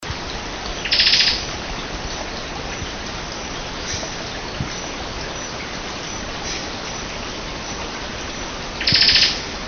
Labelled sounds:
Bay Wren (Cantorchilus nigricapillus)
- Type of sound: call
- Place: Cueva Del Condor, Doradal, Antioquia, Colombia
- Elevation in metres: 600
- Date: 2007-11-17 12:30
- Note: Responses to playback near a small river